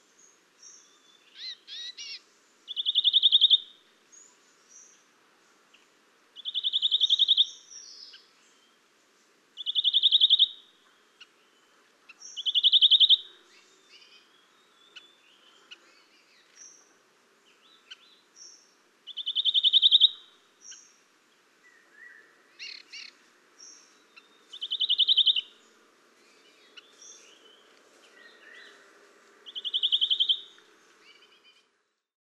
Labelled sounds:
Green Shrike-babbler (Pteruthius xanthochlorus)
- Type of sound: song